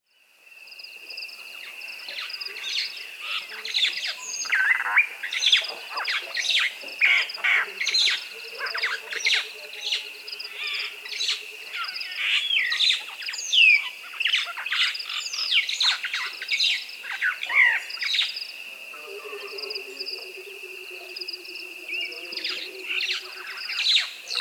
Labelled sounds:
Rüppell's Starling (Lamprotornis purpuroptera)
- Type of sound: song
- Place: Lake Mburo National Park, Kiruhura, Western Region, Uganda
- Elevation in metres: 1300
- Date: 2015-02-23 05:20